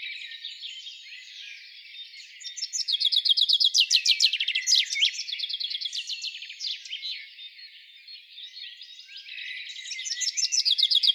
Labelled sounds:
Common Chaffinch (Fringilla coelebs)
- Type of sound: song